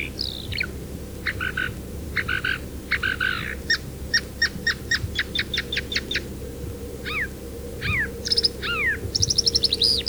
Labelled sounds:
Marsh Warbler (Acrocephalus palustris)